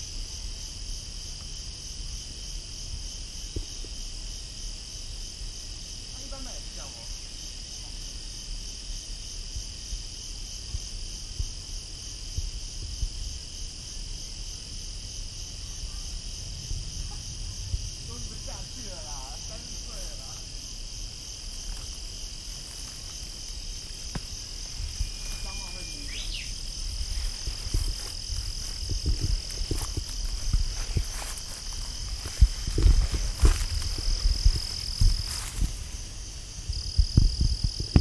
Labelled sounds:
Brown-flanked Bush Warbler (Horornis fortipes)
- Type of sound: song